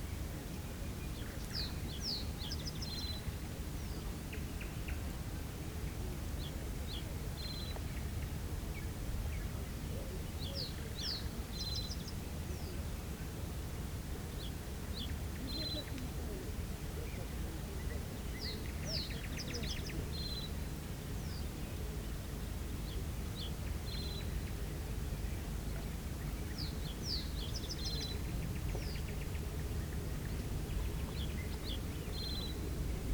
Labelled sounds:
Common Reed Bunting (Emberiza schoeniclus)
- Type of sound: song